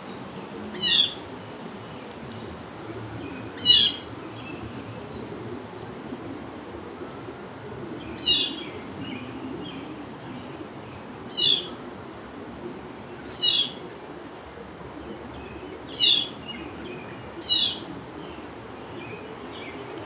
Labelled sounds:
Blue Jay (Cyanocitta cristata)
- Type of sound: call